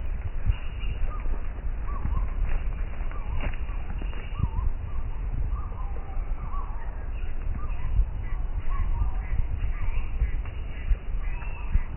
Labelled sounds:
Purple-throated Fruitcrow (Querula purpurata)
- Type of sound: call
- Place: Puerto Almendra, Loreto, Peru
- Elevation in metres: 0
- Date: 2006-10-10 08:00
- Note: Birds not seen. Filtered everything above 3 kHz!